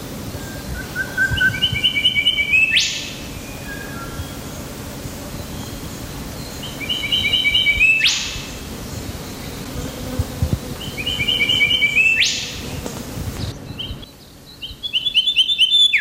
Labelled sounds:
Australian Golden Whistler (Pachycephala pectoralis)
- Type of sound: song